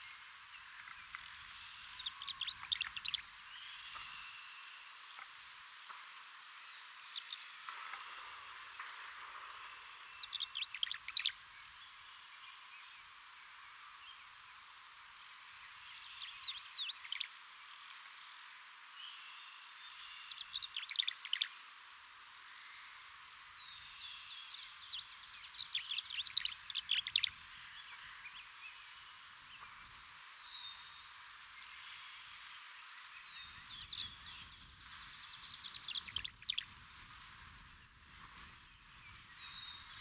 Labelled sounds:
Tree Swallow (Tachycineta bicolor)
- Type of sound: call